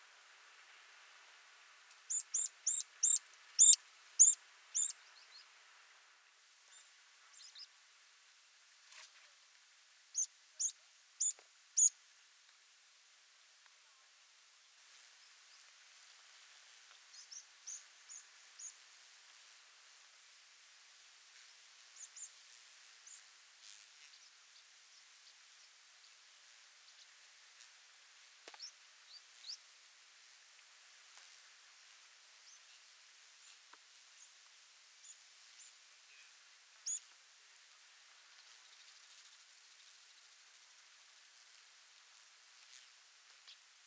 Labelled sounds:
European Rock Pipit (Anthus petrosus)
- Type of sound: alarm call, call, flight call, various calls
- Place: Ouessant, Finistère, Bretagne, France
- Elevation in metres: 30
- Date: 2018-11-02 09:30